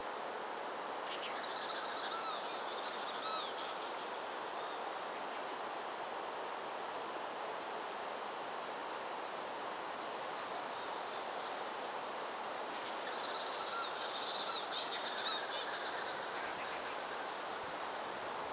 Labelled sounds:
Tropical Shearwater (Puffinus bailloni)
- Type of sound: call
- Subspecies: gunax
- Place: Imapul, Vanuatu
- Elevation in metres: 240
- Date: 2021-01-07 19:35